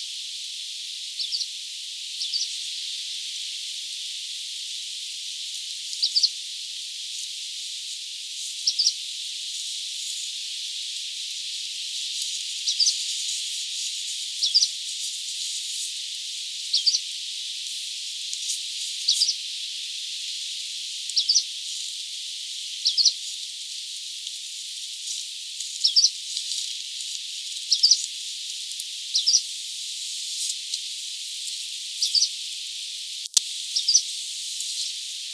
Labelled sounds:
Hume's Leaf Warbler (Phylloscopus humei)
- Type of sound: call